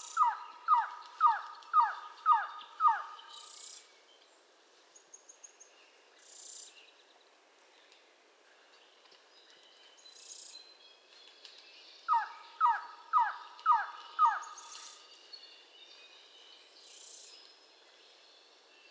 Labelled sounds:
Mountain Trogon (Trogon mexicanus)
- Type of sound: song